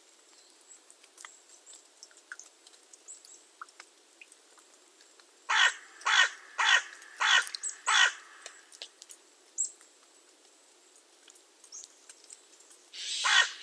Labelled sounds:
Hooded Crow (Corvus cornix)
- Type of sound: call